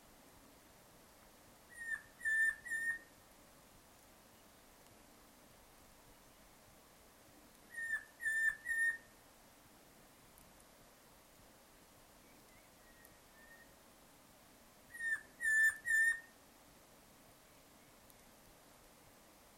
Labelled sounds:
Rufous-faced Antpitta (Grallaria erythrotis)
- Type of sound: song